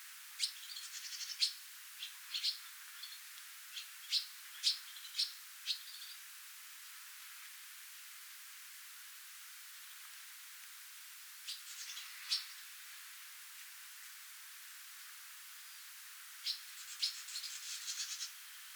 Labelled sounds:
Barn Swallow (Hirundo rustica)
- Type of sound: song
- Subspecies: tytleri
- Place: Rechka Mishiha village at Baikal Ringing Station, Tankhoy, Irkutsk, Russian Federation
- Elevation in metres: 461
- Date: 2018-05-26 15:49
- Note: Volume increase and high pass using Audacity. Also, have cut away noise